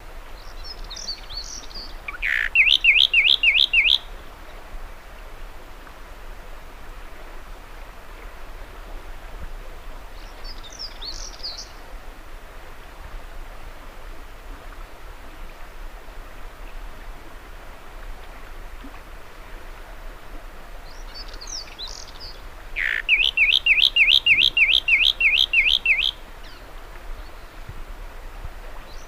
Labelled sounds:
Madagascar Swamp Warbler (Acrocephalus newtoni)
- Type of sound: song
- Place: Eulophiella, Madagascar
- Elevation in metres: 950
- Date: 2022-09-16 12:46